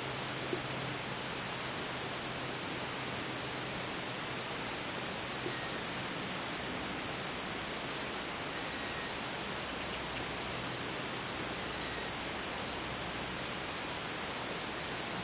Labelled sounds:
Eurasian Pygmy Owl (Glaucidium passerinum)